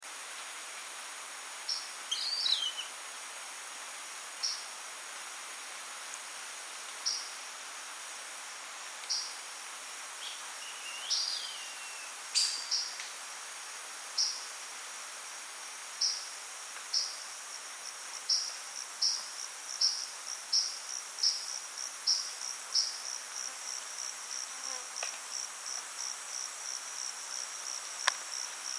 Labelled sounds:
Red-capped Manakin (Ceratopipra mentalis)
- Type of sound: call
- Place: Costa Rica Las Esquinas Rainforest Lodge, Puntarenas, Costa Rica
- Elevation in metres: 260
- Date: 2012-08-14 14:00